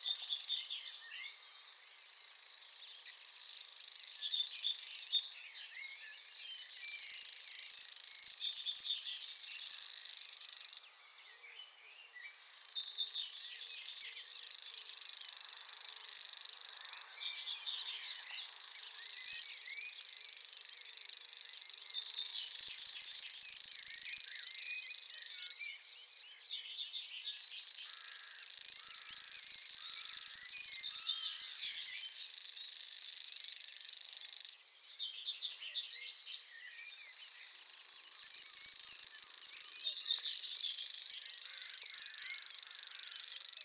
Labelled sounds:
Common Grasshopper Warbler (Locustella naevia)